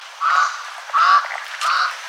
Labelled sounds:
Pied Crow (Corvus albus)
- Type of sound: song, subsong?
- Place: Mullers Mountain Lodge, Lushoto, Tanga Region, Tanzania
- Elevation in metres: 1600
- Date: 2018-12-17 11:00
- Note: Zoom H5 Telinga MKII